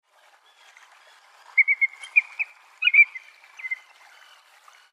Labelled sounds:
Willet (Tringa semipalmata)
- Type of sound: flight call
- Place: Kouchibouguac National Park, Kent County, New Brunswick, Canada
- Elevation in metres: 10
- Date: 2013-08-06 08:38
- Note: Two adults in nonbreeding plumage flying farther on the beach with a Lesser Yellowlegs. Habitat: lagoon and beach